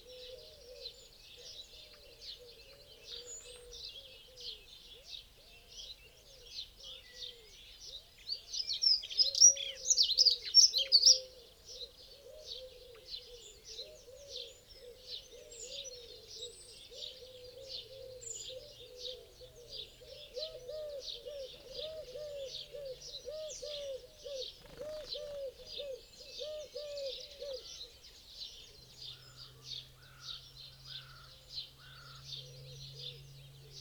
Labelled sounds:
Eurasian Collared Dove (Streptopelia decaocto)
- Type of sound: call